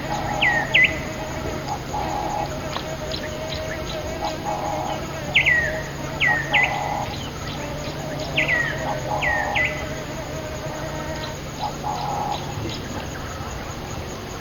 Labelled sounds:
Ring-necked Dove (Streptopelia capicola)